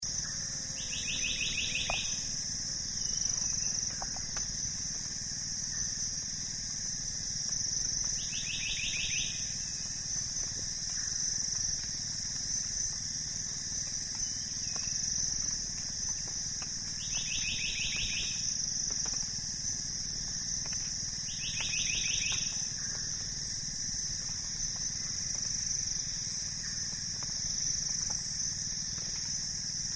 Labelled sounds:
Pale-blue Monarch (Hypothymis puella)
- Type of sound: song
- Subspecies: blasii
- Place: north-east of Kawalu, Peleng (site 2), Indonesia
- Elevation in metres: 70
- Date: 2011-06-26 08:05
- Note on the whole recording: same bird as on XC95083. The Hypothymis monarchs on Sulawesi and adjacent islands are almost certainly a different species - already called Pale Blue Monarch by many observers. H. puella